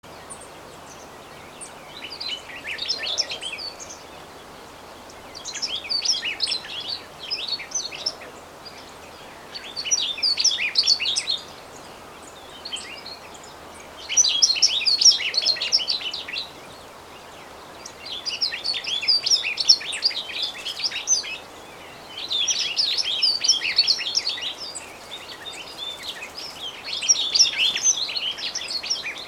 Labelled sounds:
Rustic Bunting (Emberiza rustica)
- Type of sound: song
- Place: Mikhaylovskiy rayon, Primorskiy kray, Russian Federation
- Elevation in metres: 260
- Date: 2015-04-28 09:30